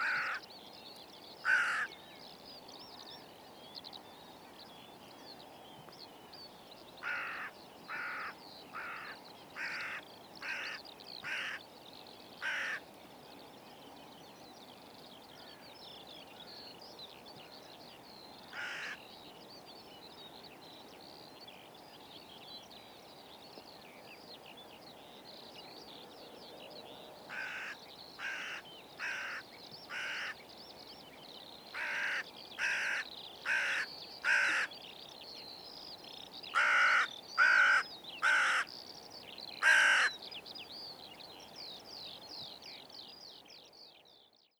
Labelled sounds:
Hooded Crow (Corvus cornix)
- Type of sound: alarm call